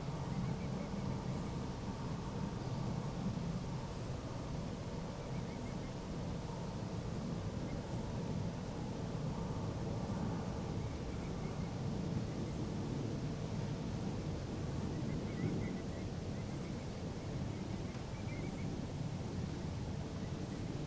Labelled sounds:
Eurasian Whimbrel (Numenius phaeopus)
- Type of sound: nocturnal flight call